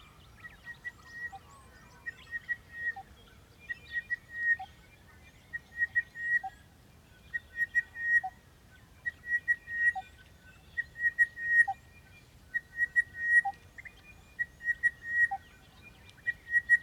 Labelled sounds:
Crested Bellbird (Oreoica gutturalis)
- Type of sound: song